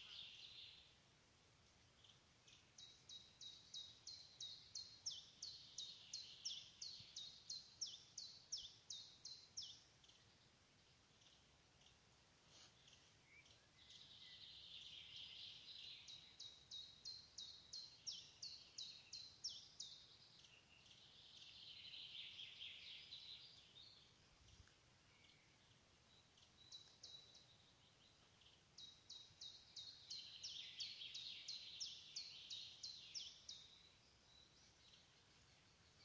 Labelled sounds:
Common Chiffchaff (Phylloscopus collybita)
- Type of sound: song